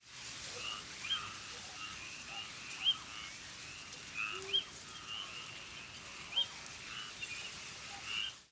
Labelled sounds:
Little Owl (Athene noctua)
- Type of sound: call
- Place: Villeneuve-lès-Maguelone, Hérault, Occitanie, France
- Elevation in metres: 0
- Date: 2020-06-16 00:30